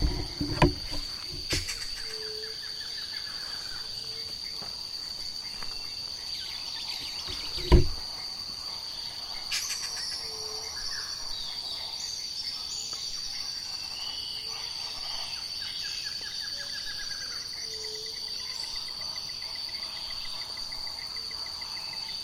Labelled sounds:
Band-backed Wren (Campylorhynchus zonatus)
- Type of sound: song
- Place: Guaduas, Cundinamarca, Colombia
- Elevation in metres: 1400
- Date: 2017-02-13 07:00
- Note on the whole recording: A single individual was spotted on a isolated branch in a tree adyacent to the forest. Some agressive behaviours were noted with Ramphocelus dimidiatus and Basileuterus rufifrons. Recording distance was 8 meters